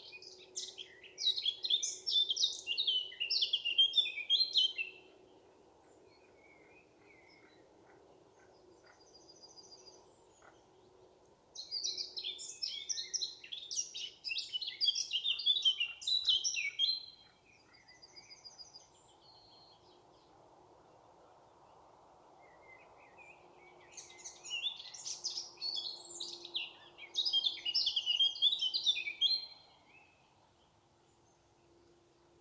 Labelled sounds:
Eurasian Blackcap (Sylvia atricapilla)
- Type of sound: song